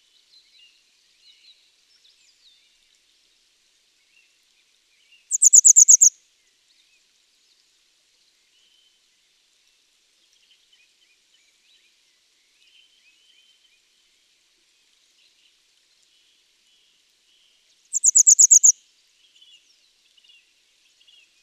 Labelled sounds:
Grey Wagtail (Motacilla cinerea)
- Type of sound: song